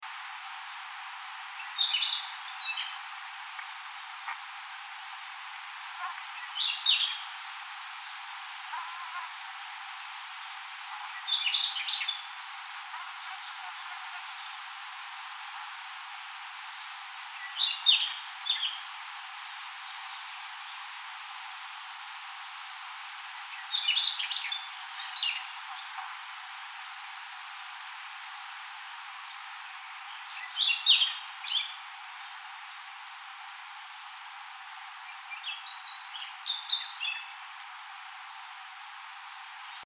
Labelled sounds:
Siberian Rubythroat (Calliope calliope)
- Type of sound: song
- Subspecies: calliope
- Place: Honghe National Nature Reserve, Heilongjiang, China
- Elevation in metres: 90
- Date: 2012-06-30 11:00
- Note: Response to playback... in plantation forest (larch, some conifers). Same bird as XC106833